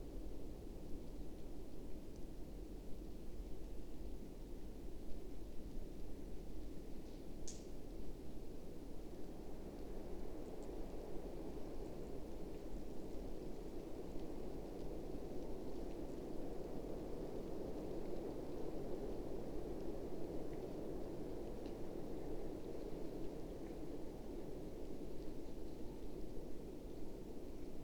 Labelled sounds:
Great Grey Owl (Strix nebulosa)
- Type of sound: song